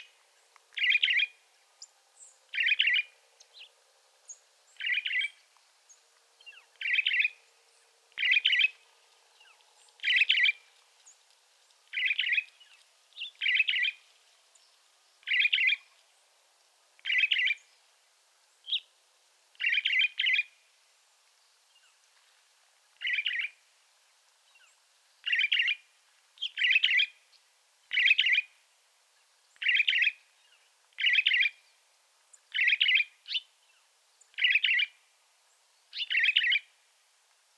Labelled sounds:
Crissal Thrasher (Toxostoma crissale)
- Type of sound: call